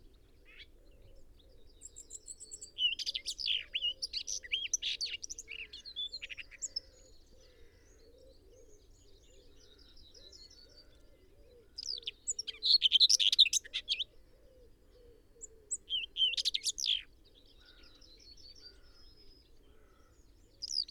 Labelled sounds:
Common Whitethroat (Curruca communis)
- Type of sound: call, song
- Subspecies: communis
- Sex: male
- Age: adult
- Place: Ryedale District, (near Helperthorpe), North Yorkshire, England, United Kingdom
- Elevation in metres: 80
- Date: 2019-07-15 05:43
- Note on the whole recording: Whitethroat song ... call ... not filtered ... parabolic ... background noise ... has this repeated refrain which makes it sound different